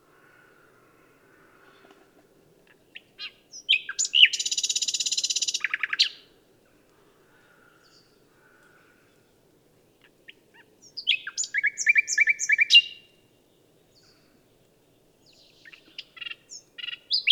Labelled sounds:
Common Nightingale (Luscinia megarhynchos)
- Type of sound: song